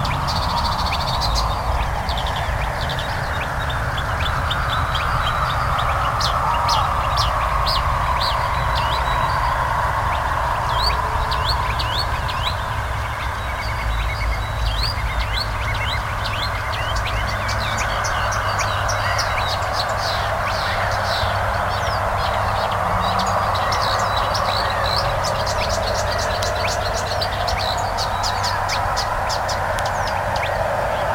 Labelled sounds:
Marsh Warbler (Acrocephalus palustris)
- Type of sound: song